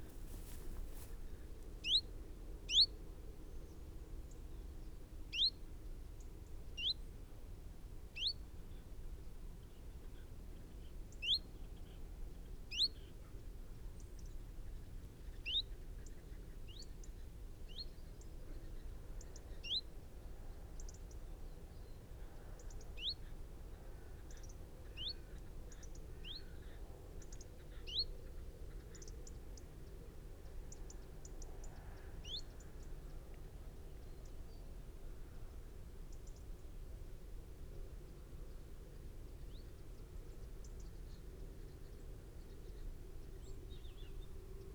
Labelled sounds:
Common Chiffchaff (Phylloscopus collybita)
- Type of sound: call, song
- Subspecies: collybita
- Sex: male
- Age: adult
- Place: Ryedale District (near West Lutton), North Yorkshire, England, United Kingdom
- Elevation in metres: 100
- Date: 2021-09-09 07:22
- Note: Chiffchaff call ... not edited ... background noise